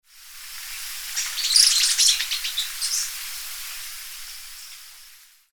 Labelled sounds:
Olive-green Tanager (Orthogonys chloricterus)
- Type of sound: song
- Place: PN Itatiaia-Hotel Simon, Rio de Janeiro, Brazil
- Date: 2004-02-25